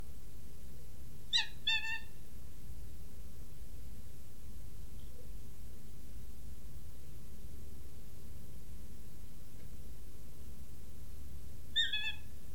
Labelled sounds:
Eurasian Coot (Fulica atra)
- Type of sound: flight call, nocturnal flight call
- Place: Great Britain (near Hunmanby), North Yorkshire, England, United Kingdom
- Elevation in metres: 60
- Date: 2020-04-02 02:06